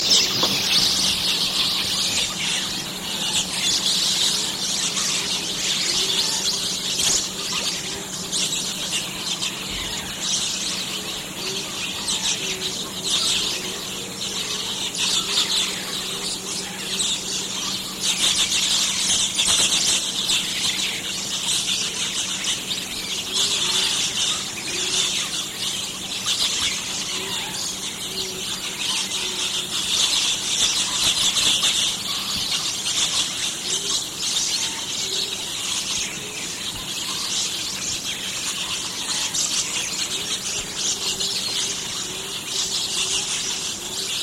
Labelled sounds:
Dusky Lory (Pseudeos fuscata)
- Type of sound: song
- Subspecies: incondita
- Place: Mile 21, Freeport, Papua, Indonesia
- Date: 2002-04-21 08:00